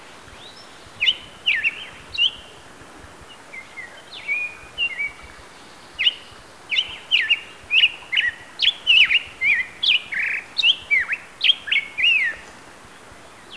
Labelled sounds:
Black-headed Grosbeak (Pheucticus melanocephalus)
- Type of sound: song
- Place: Cave Creek Road, Chiricahua Mts., Arizona, United States
- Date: 1992-06-21